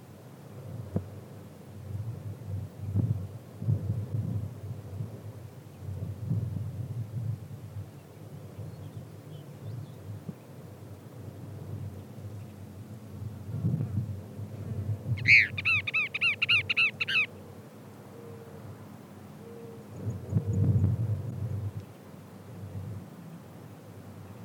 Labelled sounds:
Cassin's Kingbird (Tyrannus vociferans)
- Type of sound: song